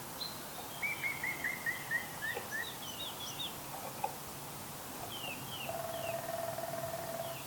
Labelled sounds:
Grey-headed Woodpecker (Picus canus)
- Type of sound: drumming, song
- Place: Irdning (near Bleiberg), Liezen, Steiermark, Austria
- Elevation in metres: 650
- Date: 2022-03-06 09:00